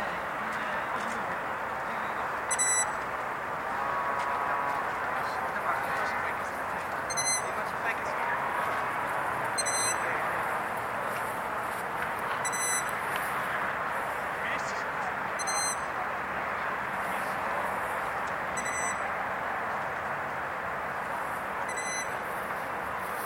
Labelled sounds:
Long-eared Owl (Asio otus)
- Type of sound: call